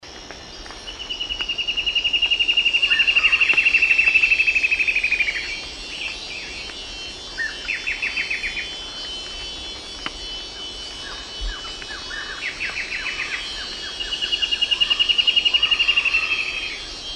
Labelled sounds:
White-browed Antbird (Myrmoborus leucophrys)
- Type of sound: song
- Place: Cristalino Jungle Lodge, MT, Brazil
- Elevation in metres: 260
- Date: 2000-09-16 06:02
- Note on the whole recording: Riverine vegetation in front of lodge